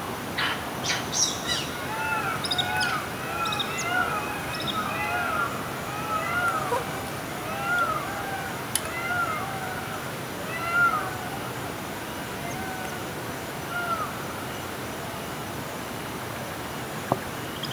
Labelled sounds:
Pied Kingfisher (Ceryle rudis)
- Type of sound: flight call
- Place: 金門山西水庫, Taiwan
- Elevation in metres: 20
- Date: 2018-04-29 18:53